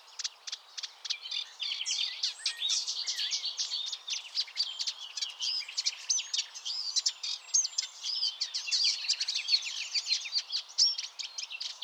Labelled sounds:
Eurasian Reed Warbler (Acrocephalus scirpaceus)
- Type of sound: song